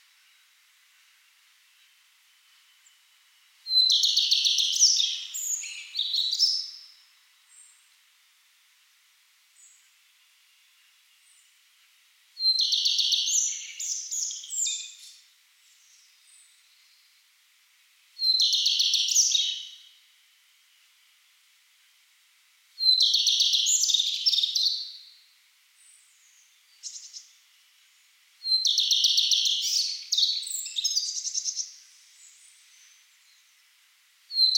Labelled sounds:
Common Redstart (Phoenicurus phoenicurus)
- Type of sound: song